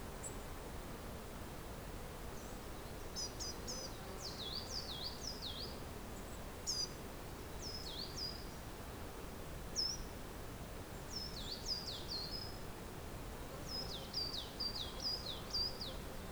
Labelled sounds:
Coal Tit (Periparus ater)